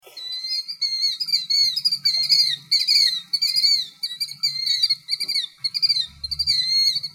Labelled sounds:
Killdeer (Charadrius vociferus)
- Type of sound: call
- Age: adult
- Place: Cajica Cundinamarca, Colombia
- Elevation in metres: 2500
- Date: 2020-09-18 14:30